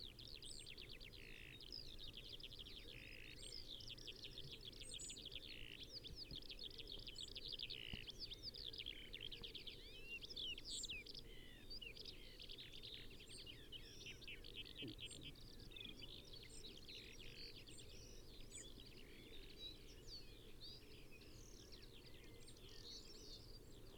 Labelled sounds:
Eurasian Skylark (Alauda arvensis)
- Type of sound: song